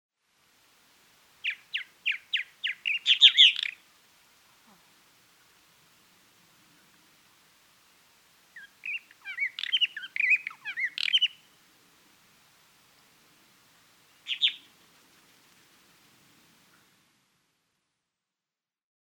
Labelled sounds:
Purple Martin (Progne subis)
- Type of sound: call, song
- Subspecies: hesperia
- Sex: female, male
- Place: San Manuel, Pinal County, Arizona, United States
- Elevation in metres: 800
- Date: 2011-06-07 08:24
- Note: Song and soft call notes given by male perched atop saguaro; Harsher 'cheet' calls given by female in flight nearby